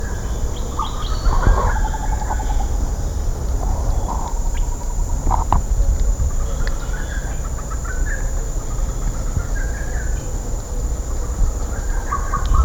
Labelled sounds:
Western Plantain-eater (Crinifer piscator)
- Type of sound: call?
- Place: Abuko Nature Reserve, Gambia
- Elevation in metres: 10
- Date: 1995-11-19